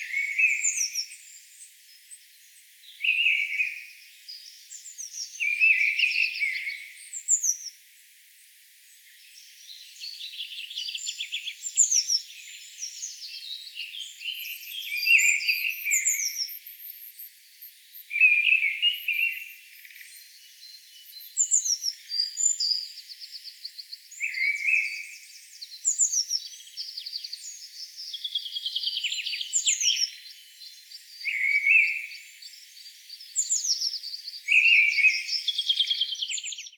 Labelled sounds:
Mistle Thrush (Turdus viscivorus)
- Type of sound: song